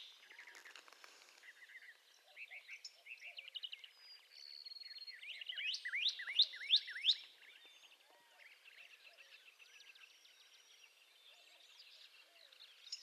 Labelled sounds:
Pyrrhuloxia (Cardinalis sinuatus)
- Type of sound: song